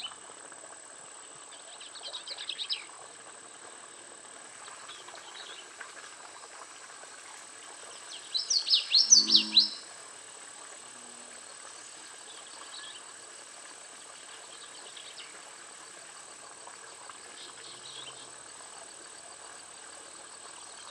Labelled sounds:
Common Yellowthroat (Geothlypis trichas)
- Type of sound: song